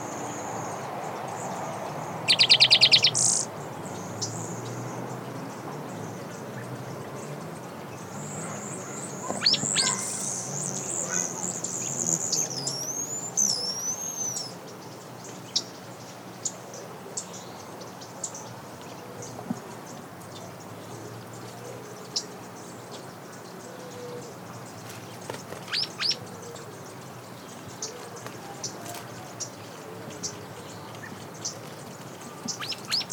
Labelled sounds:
Spotted Towhee (Pipilo maculatus)